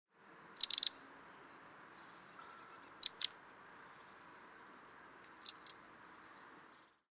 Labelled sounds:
Eurasian Wren (Troglodytes troglodytes)
- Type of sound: call
- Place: Keerbergen, Vlaams-Brabant, Vlaanderen, Belgium
- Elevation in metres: 20
- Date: 2018-02-07 10:30